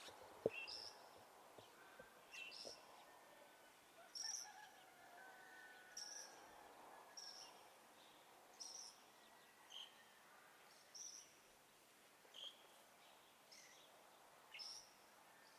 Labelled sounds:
Great Grey Shrike (Lanius excubitor)
- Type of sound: call